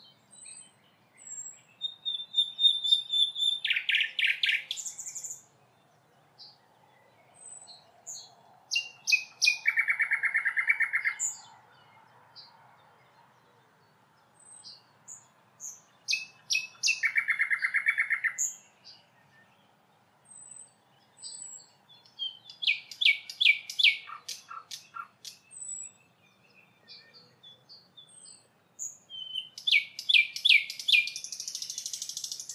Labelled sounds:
Thrush Nightingale (Luscinia luscinia)
- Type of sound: song
- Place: Germany Oder-Spree (near Storkow), Brandenburg, Germany
- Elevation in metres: 40
- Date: 2022-05-09 05:38